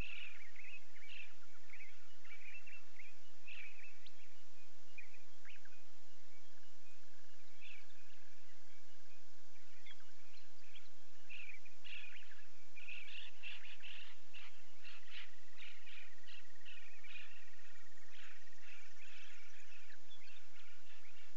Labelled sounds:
Princess Parrot (Polytelis alexandrae)